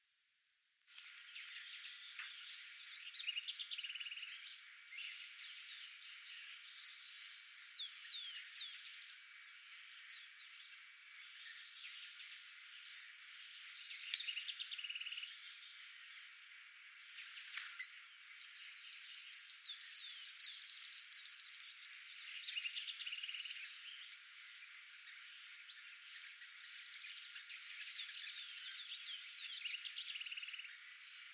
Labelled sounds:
Uniform Finch (Haplospiza unicolor)
- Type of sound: song
- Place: Hotel do Ype, Itatiaia National Park, Brazil
- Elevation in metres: 2300
- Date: 2015-10-08 06:00